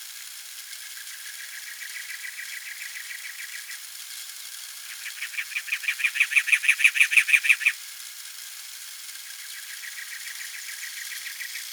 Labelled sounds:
Cactus Wren (Campylorhynchus brunneicapillus)
- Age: adult
- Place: Topolobampo, Ahome, Sinaloa, Mexico
- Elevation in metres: 40
- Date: 2020-06-03 07:00